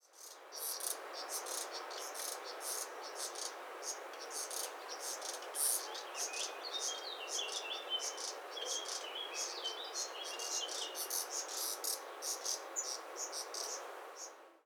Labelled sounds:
Black Redstart (Phoenicurus ochruros)
- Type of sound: begging call
- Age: juvenile
- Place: Tychy Hetmańska (near Tychy), Tychy, śląskie, Poland
- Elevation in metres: 260
- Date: 2021-06-28 13:55
- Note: Urban area, in the garden, ME 66, Tascam DR-100 MK III. High pass filter 350 Hz 48 dB